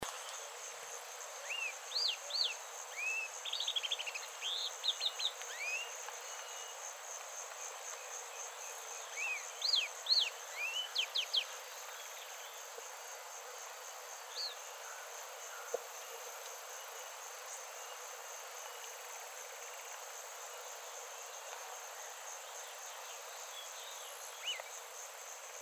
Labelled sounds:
Masked Gnatcatcher (Polioptila dumicola)
- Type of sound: female song?
- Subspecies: berlepschi
- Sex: female
- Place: S Pocone on Transpantaneira, Mato Grosso, Brazil
- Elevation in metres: 115
- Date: 2011-02-21 10:05
- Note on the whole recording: Natural song-like vocalizations from a female in a semi-flooded monoculture of Solanaceae shrubs (3m tall max) scattered in grass